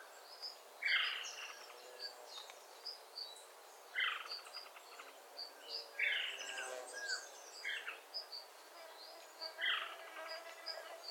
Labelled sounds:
Masked Trogon (Trogon personatus)